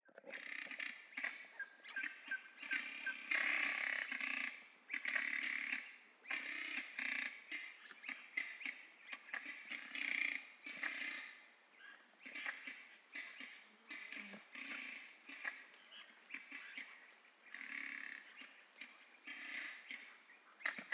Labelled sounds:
Crested Guineafowl (Guttera pucherani)
- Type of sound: call
- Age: adult
- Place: Chinko Nature Reserve, Rafai, Mbomou, Central African Republic
- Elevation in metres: 700
- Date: 2021-08-22 08:00